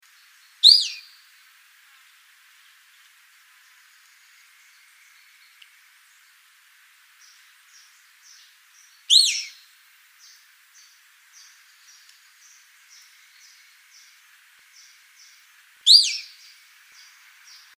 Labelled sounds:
Rose-collared Piha (Lipaugus streptophorus)
- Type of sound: call
- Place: La Escalera, Bolívar, Venezuela
- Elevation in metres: 1400
- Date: 2009-03-26